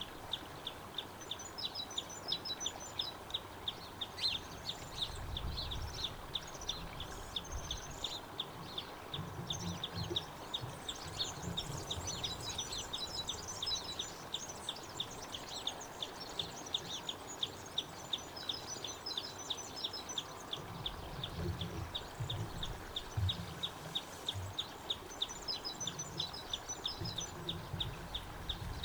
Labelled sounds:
Wood Sandpiper (Tringa glareola)
- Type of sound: alarm call